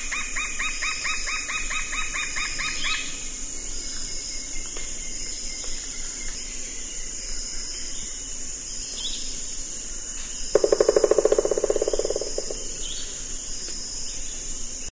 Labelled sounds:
White-bellied Woodpecker (Dryocopus javensis)